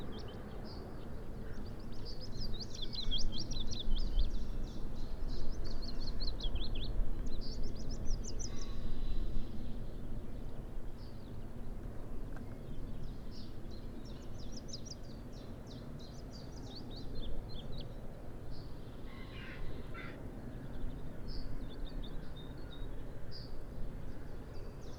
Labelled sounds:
Willow Warbler (Phylloscopus trochilus)
- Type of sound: song
- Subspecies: trochilus
- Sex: male
- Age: adult
- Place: Ryedale District (near West Lutton), North Yorkshire, England, United Kingdom
- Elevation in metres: 100
- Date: 2022-04-13 08:50